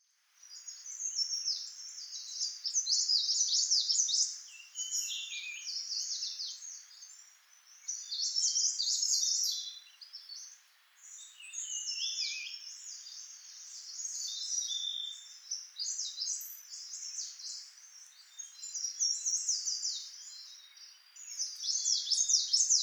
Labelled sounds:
Blyth's Leaf Warbler (Phylloscopus reguloides)
- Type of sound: song
- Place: Nam Kat Yorla Pa (waterfall road), Oudomxay, Laos
- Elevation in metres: 800
- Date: 2021-03-08 08:00
- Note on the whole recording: Not 100% sure; possibly also Davison's Leaf Warbler in background; Sulphur-breasted Warbler song heard at start and a few more times throughout